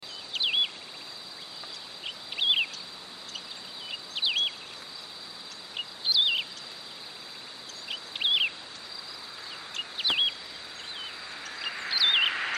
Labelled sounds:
Wedge-tailed Grass Finch (Emberizoides herbicola)
- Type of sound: song
- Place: Brazil Viçosa, Minas Gerais, Brazil
- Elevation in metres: 800
- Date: 2012-09-22 06:00